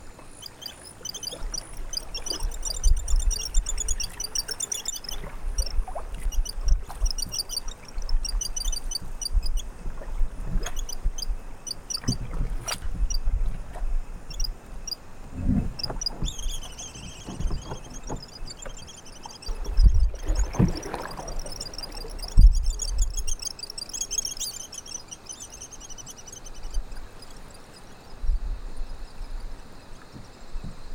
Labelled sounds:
Rock Pratincole (Glareola nuchalis)
- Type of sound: song
- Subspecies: liberiae
- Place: Moa River Tiwai Island Wildlife Sanctuary, Sierra Leone
- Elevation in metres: 130
- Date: 2022-12-05 17:00